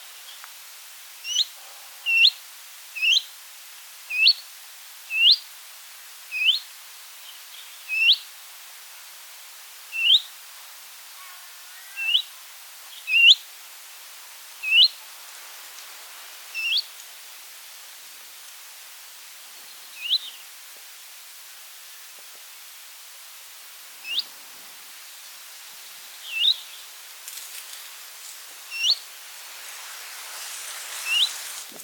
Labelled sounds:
Willow Warbler (Phylloscopus trochilus)
- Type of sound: call
- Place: Hyères, Var, Provence-Alpes-Côte d'Azur, France
- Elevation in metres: 40
- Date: 2017-04-26 08:00